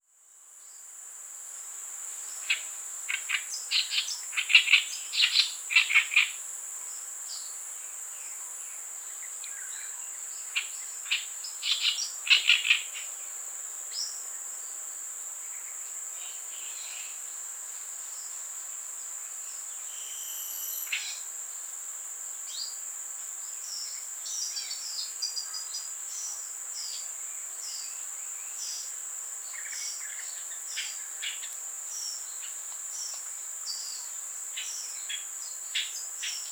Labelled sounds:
Oriental Reed Warbler (Acrocephalus orientalis)
- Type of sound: song, subsong
- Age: adult
- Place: Singapore Kranji Marshes, Singapore
- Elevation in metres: 0
- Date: 2023-04-29 10:30